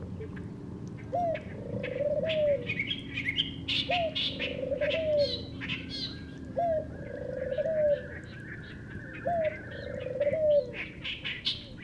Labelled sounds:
African Collared Dove (Streptopelia roseogrisea)
- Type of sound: song
- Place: Sabya, Jazan Province, Saudi Arabia
- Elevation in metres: 0
- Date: 2024-02-29 09:30